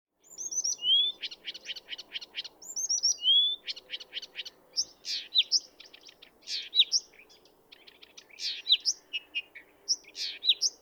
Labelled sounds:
Blyth's Reed Warbler (Acrocephalus dumetorum)
- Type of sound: song
- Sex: male
- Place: Fet, Akershus, Norway
- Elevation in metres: 150
- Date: 2014-06-25 01:35
- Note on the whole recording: Same bird as XC183647,XC183638,XC183626, XC184501,all recordings in tribute to Alicia